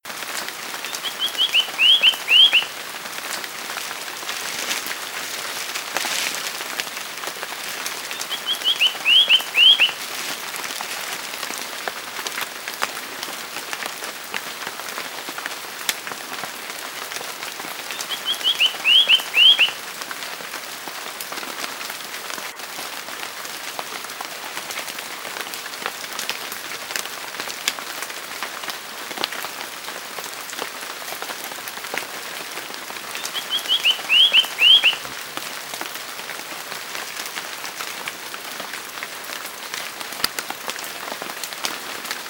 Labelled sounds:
Reunion Cuckooshrike (Lalage newtoni)
- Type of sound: song
- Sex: male
- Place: Roche Ecrite trail, Reunion NP, France
- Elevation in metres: 1400
- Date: 2016-02-28 09:00
- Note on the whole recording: Song of male given from canopy of rain forest on a rainy day. Called in our vicinity and then responded to playback